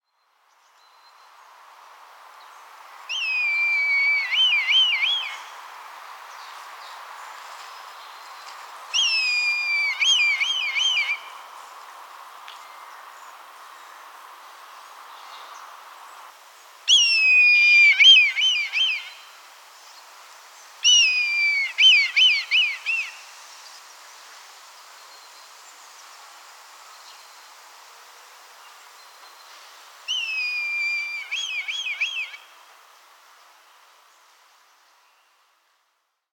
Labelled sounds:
Red Kite (Milvus milvus)
- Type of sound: song
- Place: Lannemezan, Hautes-Pyrénées, Occitanie, France
- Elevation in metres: 600
- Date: 2023-09-13 11:40